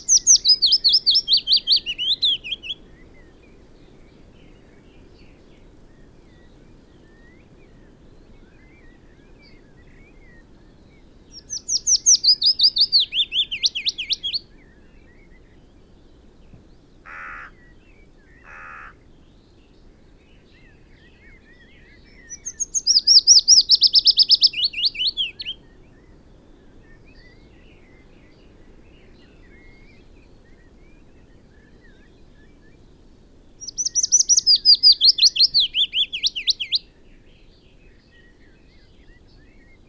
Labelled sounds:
Willow Warbler (Phylloscopus trochilus)
- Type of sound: song